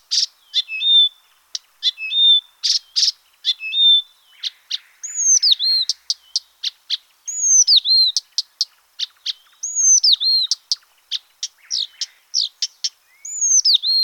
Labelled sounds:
Blyth's Reed Warbler (Acrocephalus dumetorum)